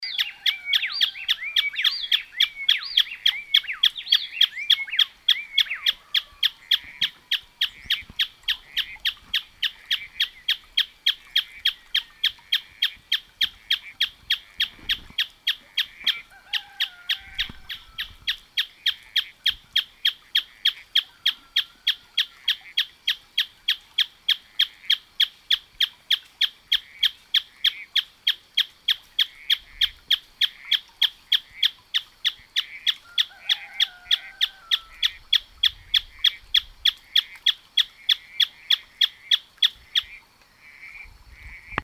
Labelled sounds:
Diamantina Tapaculo (Scytalopus diamantinensis)
- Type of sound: song
- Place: Mucugê, Chapada Diamantina, Bahia, Brazil
- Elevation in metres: 1000
- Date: 2019-09-07 14:30